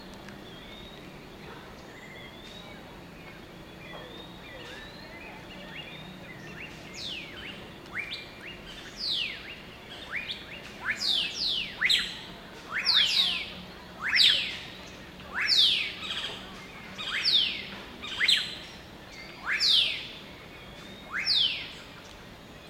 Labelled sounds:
Melodious Blackbird (Dives dives)
- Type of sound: song
- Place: Reserva del Merendón, Sendero de la Coca Cola. San Pedro Sula, Cortés, Honduras
- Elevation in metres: 360
- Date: 2014-05-01 08:00